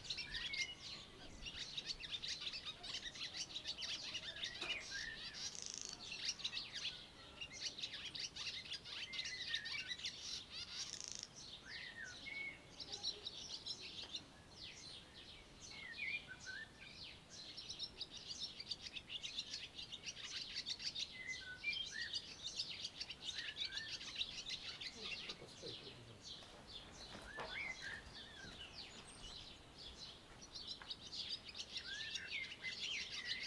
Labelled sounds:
Barn Swallow (Hirundo rustica)
- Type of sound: song